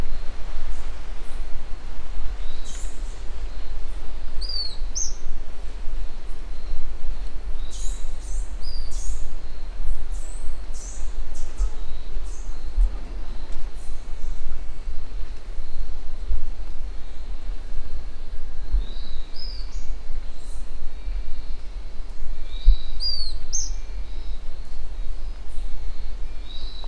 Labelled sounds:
Ruddy-tailed Flycatcher (Terenotriccus erythrurus)
- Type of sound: song
- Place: Cachuela Esperanza, Beni, BO, Bolivia
- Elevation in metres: 150
- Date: 2005-10-07 08:15
- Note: track T43. Habitat: Forest edge. Weather: Overcast, humid. Perch height: 5m. Distance to observer: 10m. Id-ed by: Sight. Sex of main vocalizer: ?. Number vocalizing: 1